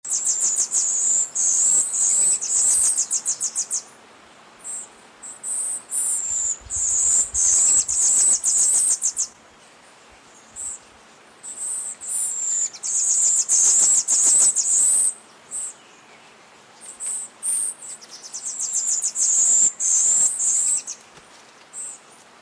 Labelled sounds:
Tanager Finch (Oreothraupis arremonops)
- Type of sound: song
- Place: RNA Loro Orejiamarillo, Jardín, Antioquia, Colombia
- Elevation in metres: 2700
- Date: 2007-06-21
- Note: just below the reserve, along the road to Jardin. a pair, calling in response to playback